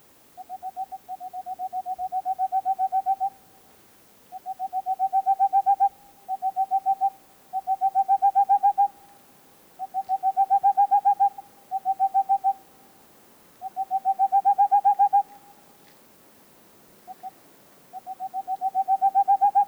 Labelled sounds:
Boreal Owl (Aegolius funereus)